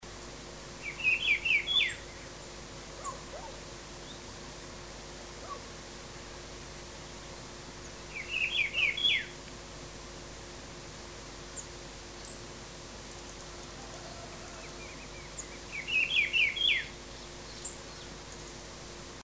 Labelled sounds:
Rufous-browed Peppershrike (Cyclarhis gujanensis)
- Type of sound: song
- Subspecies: gujanensis
- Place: Huánuco: above Pacchachupan, Peru
- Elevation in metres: 2600
- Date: 1983-11-14